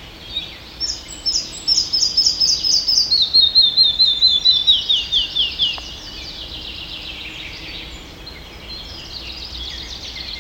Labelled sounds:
Red-breasted Flycatcher (Ficedula parva)
- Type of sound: song